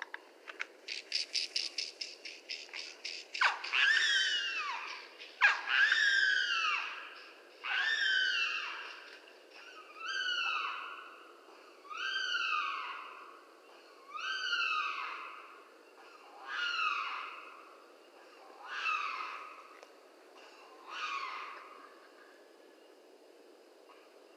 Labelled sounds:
Limpkin (Aramus guarauna)
- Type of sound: call